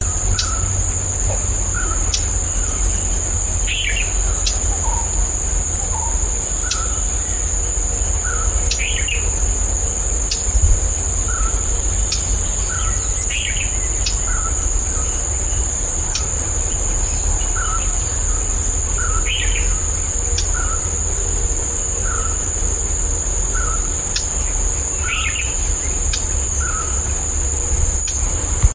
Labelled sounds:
Blyth's Reed Warbler (Acrocephalus dumetorum)
- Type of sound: call
- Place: Baduraliya western province, Sri Lanka
- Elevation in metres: 30
- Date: 2020-12-05 08:00